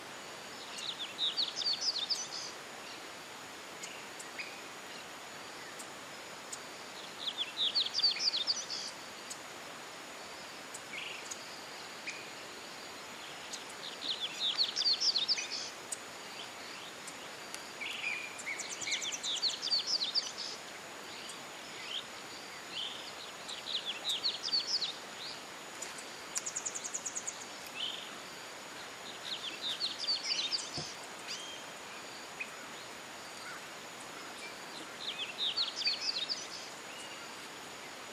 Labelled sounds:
Yellow-bellied Seedeater (Sporophila nigricollis)
- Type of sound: song
- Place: Santa Rita do Novo Destino, Goiás, Chácara Jayrson, Brazil
- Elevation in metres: 500
- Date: 2023-04-01 6:19